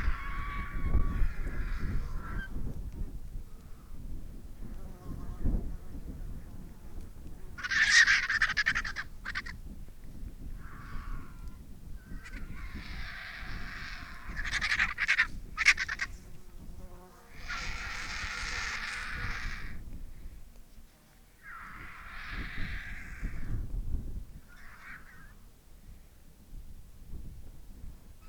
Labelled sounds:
Griffon Vulture (Gyps fulvus)
- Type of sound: call